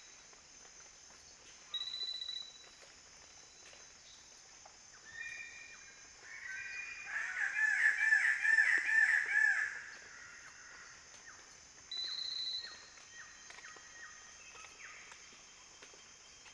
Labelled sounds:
Standardwing (Semioptera wallacii)
- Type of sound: song